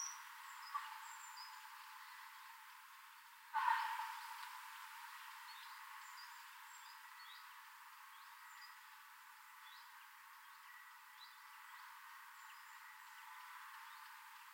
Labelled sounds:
Eurasian Wren (Troglodytes troglodytes)